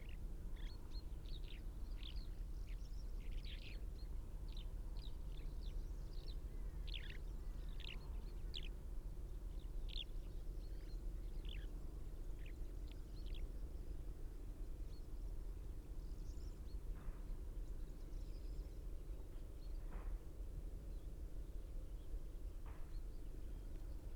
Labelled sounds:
Eurasian Skylark (Alauda arvensis)
- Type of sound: call